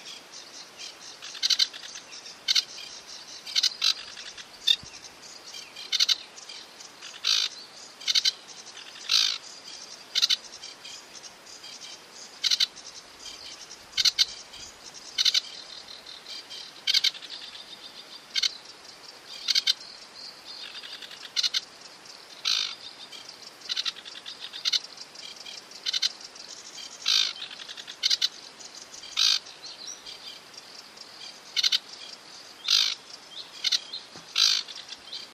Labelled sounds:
Sedge Warbler (Acrocephalus schoenobaenus)
- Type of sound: call